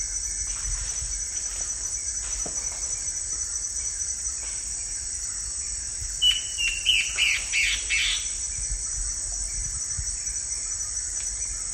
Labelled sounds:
Peruvian Warbling Antbird (Hypocnemis peruviana)
- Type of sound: song